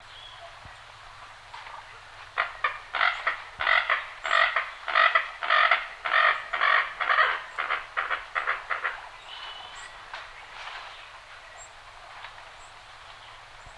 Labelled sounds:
American Coot (Fulica americana)
- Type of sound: call
- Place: Patagonia Lake State Park, AZ, United States
- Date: 2007-02-17 06:40
- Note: ID certainty 100%. (Archiv. tape 500 side A track 246 seq. C)